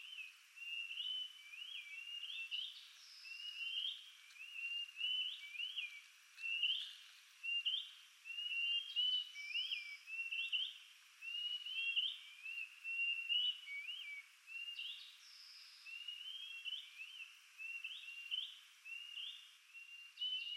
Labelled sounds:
Greater Pewee (Contopus pertinax)
- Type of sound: dawn song